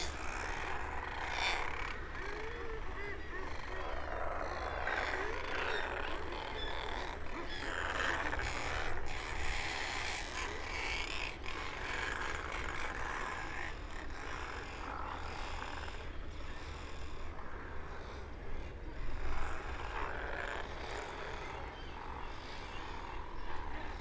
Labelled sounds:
Razorbill (Alca torda)
- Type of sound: call
- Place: Bempton, East Riding of Yorkshire, England, United Kingdom
- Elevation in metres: 70
- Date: 2016-04-10 06:31